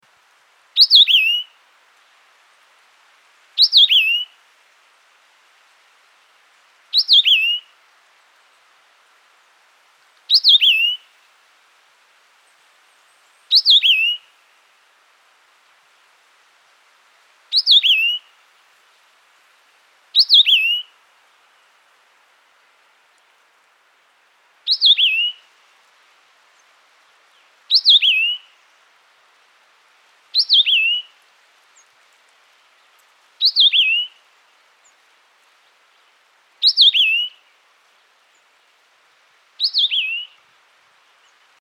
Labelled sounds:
Cuban Vireo (Vireo gundlachii)
- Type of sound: song
- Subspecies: gundlachii
- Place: La Guira NP, Pinar del Río, Cuba
- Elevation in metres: 280
- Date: 2015-04-08